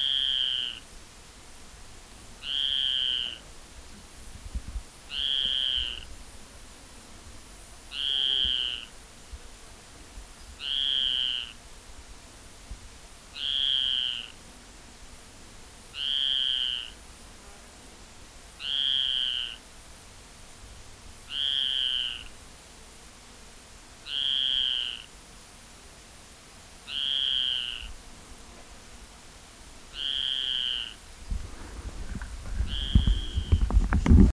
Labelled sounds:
Ocellated Crake (Micropygia schomburgkii)
- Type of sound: call